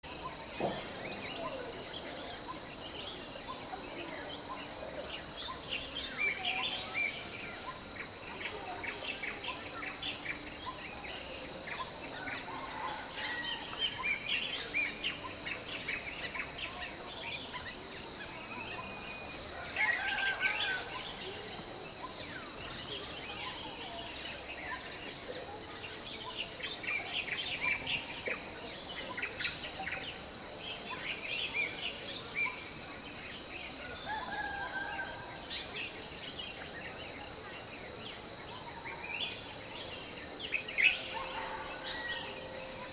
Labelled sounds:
Coppersmith Barbet (Psilopogon haemacephalus)
- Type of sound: song
- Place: Tatkon, Yamethin, Naypyidaw Union Territory, Myanmar
- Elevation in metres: 700
- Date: 2015-10-20 08:00